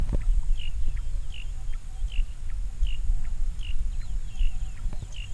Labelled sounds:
Croaking Cisticola (Cisticola natalensis)
- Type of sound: song
- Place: Mabamba Swamp, Uganda
- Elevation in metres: 1100
- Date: 2023-06-25 09:30